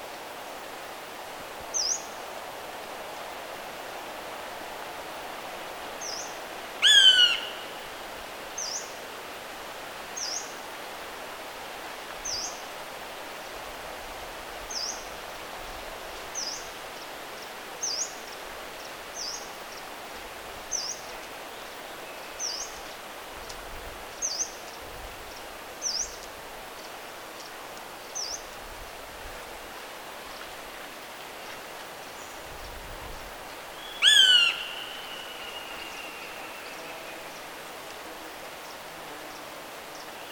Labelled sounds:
Lesser Yellownape (Picus chlorolophus)
- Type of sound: call